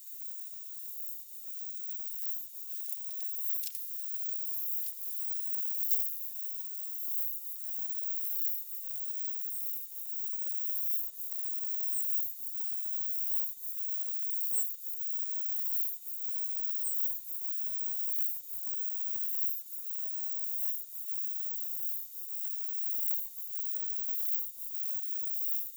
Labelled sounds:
Stripe-winged Grasshopper (Stenobothrus lineatus)
- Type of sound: calling song
- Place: Arrondissement de Prades (near Latour-de-Carol), Pyrénées-Orientales, Occitanie, France
- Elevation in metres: 1500
- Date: 2023-07-19 20:00